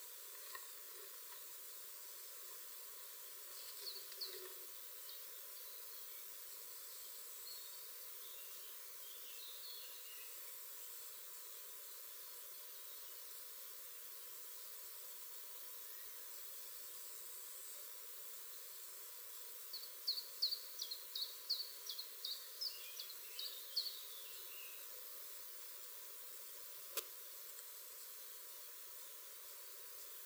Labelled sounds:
Common Chiffchaff (Phylloscopus collybita)